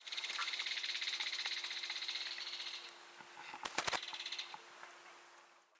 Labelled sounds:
Belted Kingfisher (Megaceryle alcyon)
- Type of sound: call
- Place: Oakmount, County Cork, Ireland
- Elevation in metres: 10
- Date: 2020-12-01 12:56
- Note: Calls from a vagrant Belted Kingfisher on the creek near Puxley Castle. Some slight amplification, high pass filter below 1kHz and most interference edited out